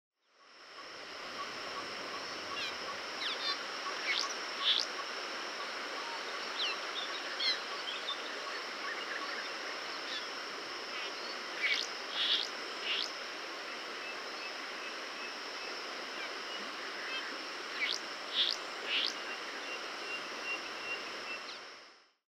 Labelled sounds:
Lesser Striped Swallow (Cecropis abyssinica)
- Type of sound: song
- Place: Kabompo river bridge, North-Western province, Zambia
- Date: 2019-09-16 13:00